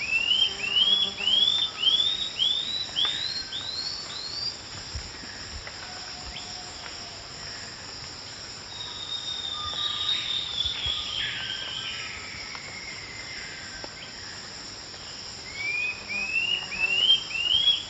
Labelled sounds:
Common Scale-backed Antbird (Willisornis poecilinotus)
- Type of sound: song